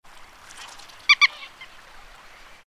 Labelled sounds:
Bar-tailed Godwit (Limosa lapponica)
- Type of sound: flight call
- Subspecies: lapponica
- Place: Gmina Stegna, Nowy Dwór Gdański County, Pomeranian Voivodeship, Poland
- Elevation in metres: 0
- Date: 2015-09-19 10:00